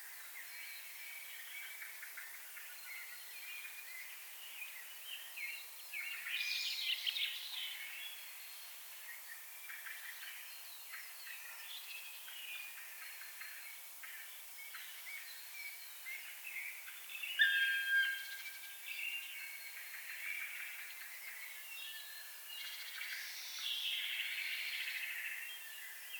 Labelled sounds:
Black Woodpecker (Dryocopus martius)